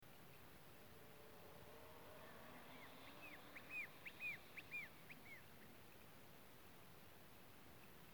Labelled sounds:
Jameson's Snipe (Gallinago jamesoni)
- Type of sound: nocturnal flight call
- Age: adult
- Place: Laguna Chinchilla, Saraguro, Loja, Ecuador
- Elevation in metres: 3700
- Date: 2020-10-25 05:00